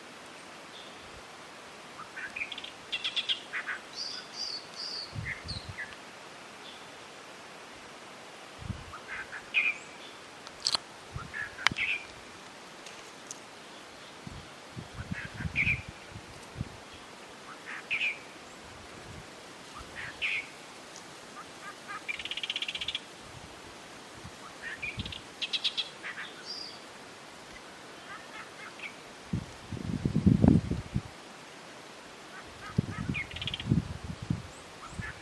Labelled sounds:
Long-tailed Mockingbird (Mimus longicaudatus)